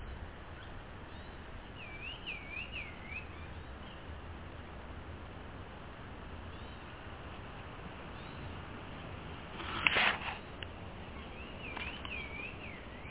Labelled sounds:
Rufous-browed Peppershrike (Cyclarhis gujanensis)
- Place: Reserva Los Corbalanes, Santiago del Estero., Argentina
- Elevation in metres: 220
- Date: 2021-08-08 10:20
- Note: Solo recorte la la grabacion y despues la converti a mp3, la especie se encontraba en un bosque de galeria